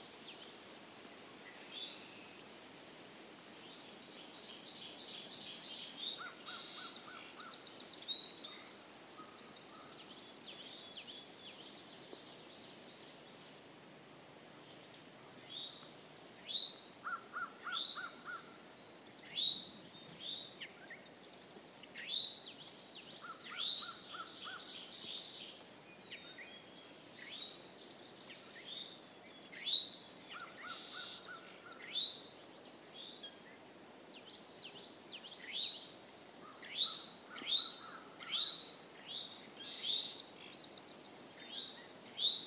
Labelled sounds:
Eastern Towhee (Pipilo erythrophthalmus)
- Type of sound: song